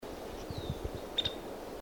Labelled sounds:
Nuttall's Woodpecker (Dryobates nuttallii)
- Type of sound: call
- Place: Los Manzanos, Sierra San Pedro Martir, Baja California, Mexico
- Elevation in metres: 1700
- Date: 2006-05-08